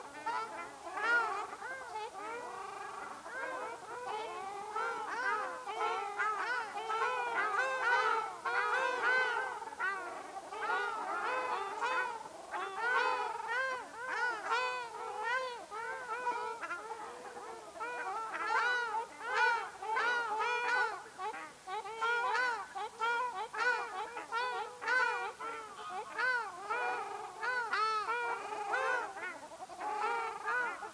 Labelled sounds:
Ruddy Shelduck (Tadorna ferruginea)
- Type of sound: call